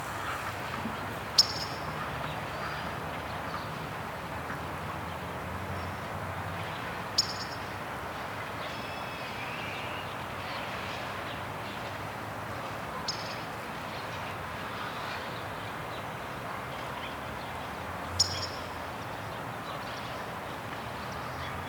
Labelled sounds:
Blue Grosbeak (Passerina caerulea)
- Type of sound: call
- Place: Universidad Michoacana university campus, Morelia, Mexico
- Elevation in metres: 1900
- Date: 2011-05-10
- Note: Calls while foraging on the ground